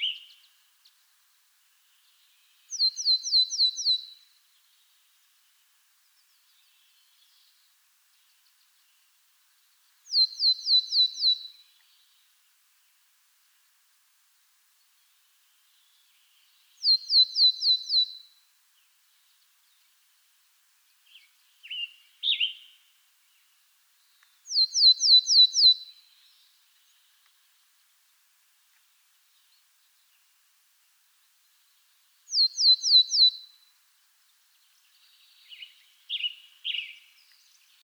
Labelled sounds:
Dark-eyed Junco (Junco hyemalis)
- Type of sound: song